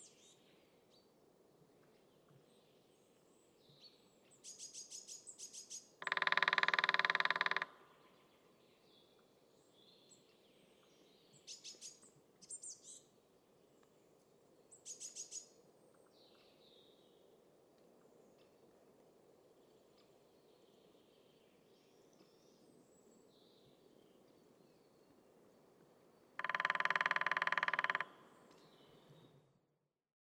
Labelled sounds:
Lesser Spotted Woodpecker (Dryobates minor)
- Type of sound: drumming